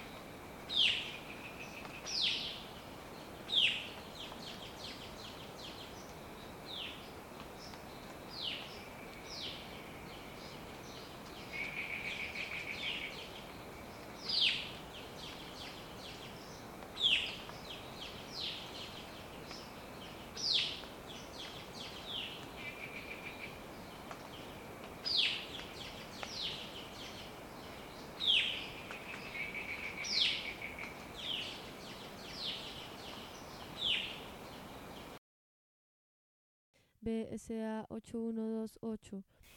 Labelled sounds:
White-capped Tanager (Sericossypha albocristata)